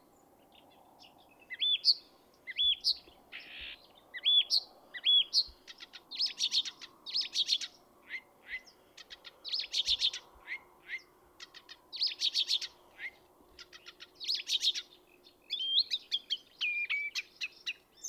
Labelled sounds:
Blyth's Reed Warbler (Acrocephalus dumetorum)
- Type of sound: song